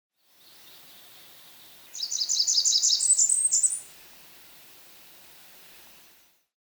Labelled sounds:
Blackburnian Warbler (Setophaga fusca)
- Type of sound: song
- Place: Road 2182, Nicolet National Forest (north of Argonne), Wisconsin, United States
- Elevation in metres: 500
- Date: 2011-05-24 11:18